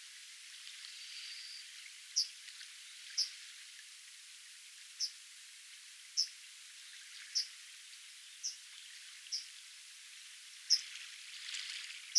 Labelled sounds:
Yellowhammer (Emberiza citrinella)